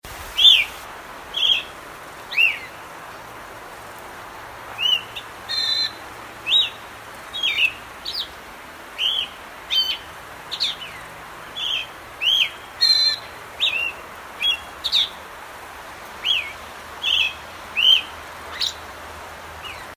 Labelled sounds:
Austral Thrush (Turdus falcklandii)
- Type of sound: song
- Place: San Carlos de Bariloche, Bariloche, Río Negro, Argentina
- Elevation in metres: 800
- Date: 2016-12-26 13:00
- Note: From about 15ft away in a conifer along a gravel road. Amplified and 96hz high pass filter with Audacity